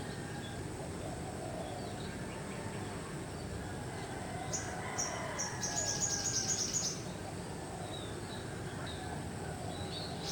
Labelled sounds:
Olive-backed Sunbird (Cinnyris jugularis)
- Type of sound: song